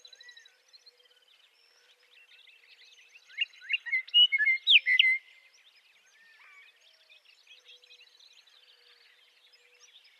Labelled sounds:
Scott's Oriole (Icterus parisorum)
- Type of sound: dawn song